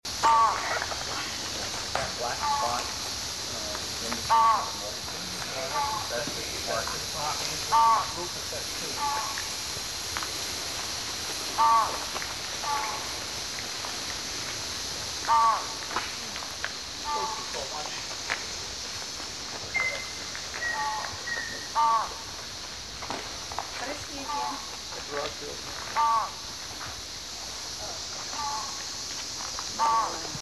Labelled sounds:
Broad-billed Motmot (Electron platyrhynchum)
- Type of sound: call
- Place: Semaphore Hill Road, Panama
- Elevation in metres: 100
- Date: 2002-08-04
- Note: Perhaps a pair in contact; the notes with lower volume also have different character